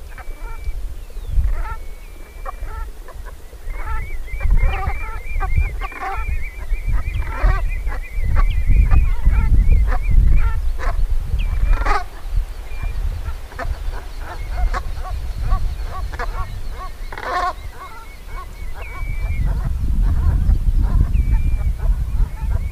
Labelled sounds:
Brant Goose (Branta bernicla)
- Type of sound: flight call